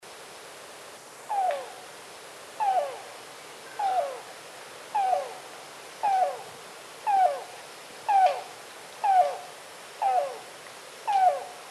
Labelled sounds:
Pearly-breasted Cuckoo (Coccyzus euleri)
- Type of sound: song
- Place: Estação Ecológica de Murici, Murici, Alagoas, Brazil
- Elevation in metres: 600
- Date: 2017-11-05 7:10
- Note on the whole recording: DCB 743-1B